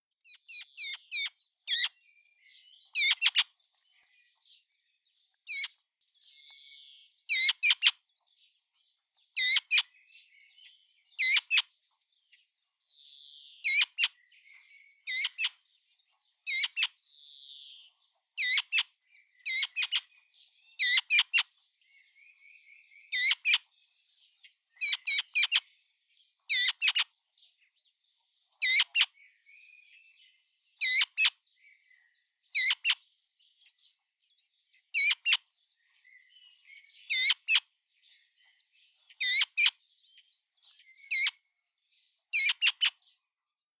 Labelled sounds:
Eurasian Magpie (Pica pica)